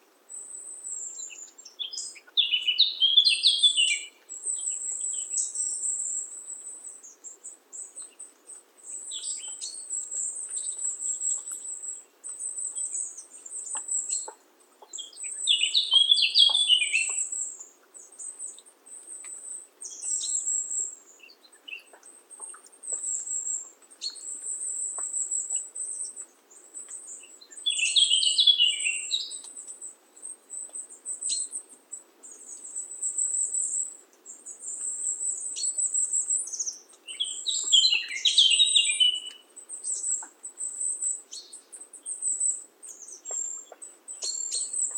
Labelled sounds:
Common Firecrest (Regulus ignicapilla)